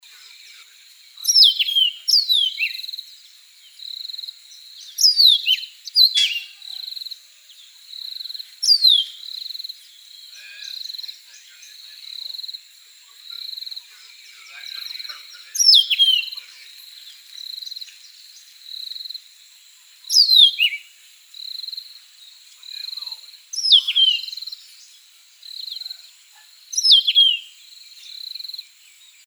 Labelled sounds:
Madagascar Wagtail (Motacilla flaviventris)
- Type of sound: song
- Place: Ranomafana National Park, Madagascar
- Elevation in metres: 950
- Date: 2012-11-14